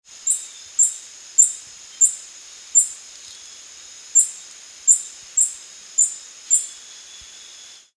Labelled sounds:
Tawny-bellied Hermit (Phaethornis syrmatophorus)
- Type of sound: song
- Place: PN Tatamá, Montezuma trail near Pueblo Rico, Risaralda, Colombia
- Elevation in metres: 1600
- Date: 2010-01-01 16:00